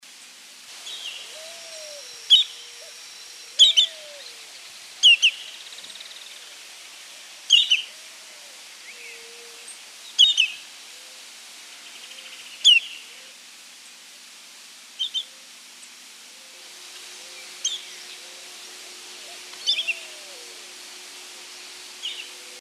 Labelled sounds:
Lesser Yellowlegs (Tringa flavipes)
- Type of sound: call
- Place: Rio Araguaia, Parque Estadual do Cantão, Pium, Tocantins, Brazil
- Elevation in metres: 160
- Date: 1999-08-29 6:35
- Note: DCB 268-1C